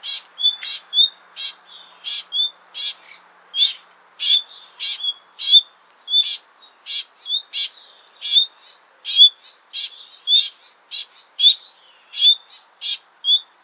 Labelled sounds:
Eurasian Reed Warbler (Acrocephalus scirpaceus)
- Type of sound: begging call